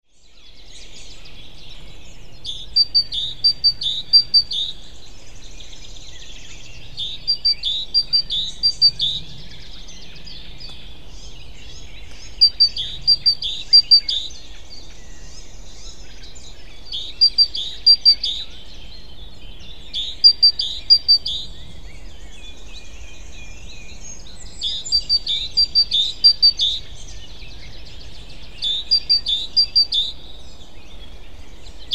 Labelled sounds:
Great Tit (Parus major)
- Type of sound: song
- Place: Biebrza National Park (near Gugny), Podlaskie Voivodeship, Poland
- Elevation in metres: 110
- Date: 2022-05-15 06:00
- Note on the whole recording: Recorded with Song Meter SM4 Acoustic Recorder